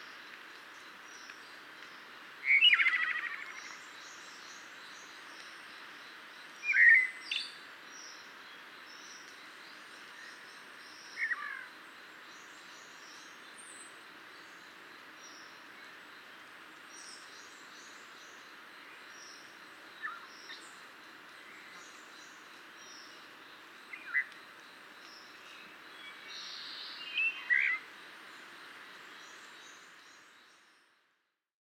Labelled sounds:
Amami Thrush (Zoothera major)
- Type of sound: song